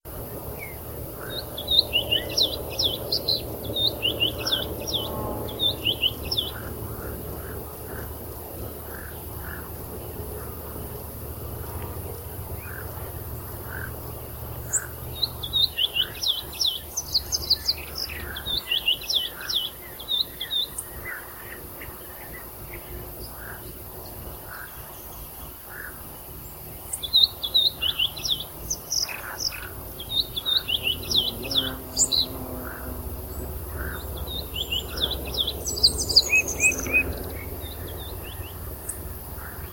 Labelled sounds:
Plumbeous Seedeater (Sporophila plumbea)
- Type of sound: song
- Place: Alto Araguaia, Mato Grosso, Brazil
- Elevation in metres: 650
- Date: 2013-12-03 16:30